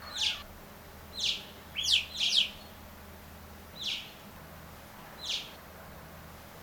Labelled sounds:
Alpine Chough (Pyrrhocorax graculus)
- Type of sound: call, flight call
- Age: adult
- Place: Arrondissement de Saint-Jean-de-Maurienne (near Valmeinier), Savoie, Auvergne-Rhône-Alpes, France
- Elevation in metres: 1500
- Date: 2022-02-16 13:33